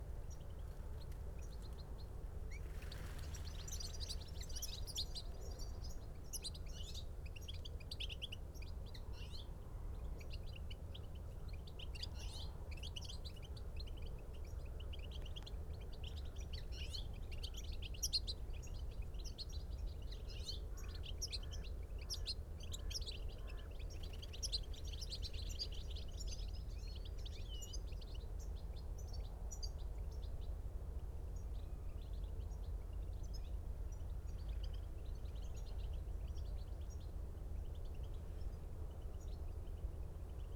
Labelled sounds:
European Goldfinch (Carduelis carduelis)
- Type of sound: call, flight call, wing beats
- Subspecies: carduelis
- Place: Ryedale District, (near West Heslerton), North Yorkshire, England, United Kingdom
- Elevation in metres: 170
- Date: 2020-09-10 08:36